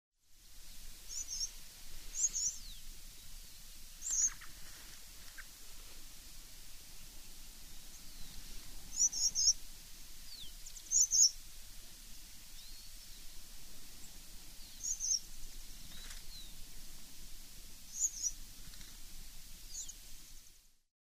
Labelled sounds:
Rufous-collared Thrush (Turdus rufitorques)
- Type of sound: call
- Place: Chiabal, Huehuetenango, Guatemala
- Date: 2024-02-16 07:00